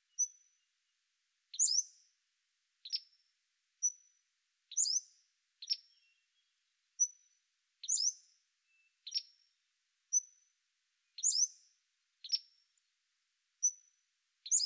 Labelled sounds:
Pacific-slope Flycatcher (Empidonax difficilis)
- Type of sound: song